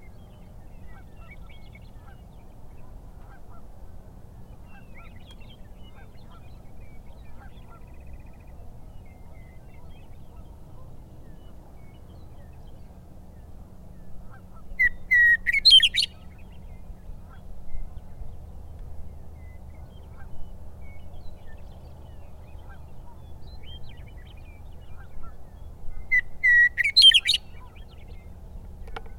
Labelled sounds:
Western Meadowlark (Sturnella neglecta)
- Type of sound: song